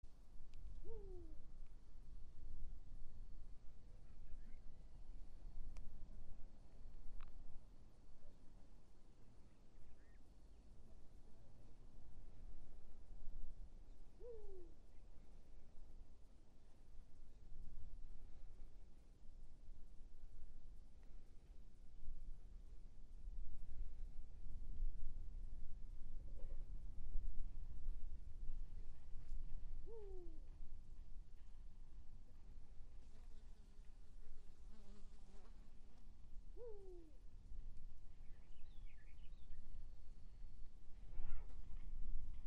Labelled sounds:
Pharaoh Eagle-Owl (Bubo ascalaphus)
- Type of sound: call, song
- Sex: female, male
- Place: near Oued Jenna, Morocco
- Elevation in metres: 340
- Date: 2017-03-12 19:30
- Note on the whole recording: Presumed male (based on the commentary in Undiscovered Owls) giving hooting calls (same bird as in XC360559), with several monosyllabic "crack" calls from the female of the pair (which had three young). Note the Oenanthe singing when the sky was completely dark